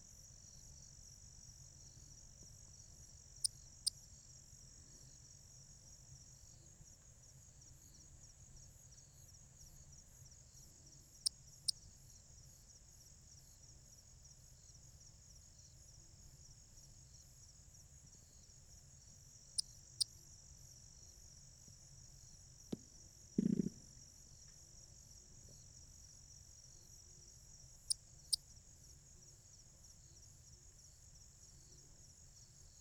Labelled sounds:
White-winged Nightjar (Eleothreptus candicans)